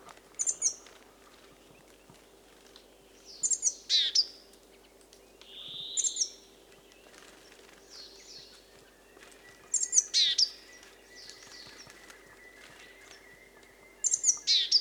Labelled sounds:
Grey-headed Chickadee (Poecile cinctus)
- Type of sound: call
- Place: Neljän Tuulen Tupa vt 4 (near Inari), Northern Lapland, Lapland, Finland
- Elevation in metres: 170
- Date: 2022-05-15 08:00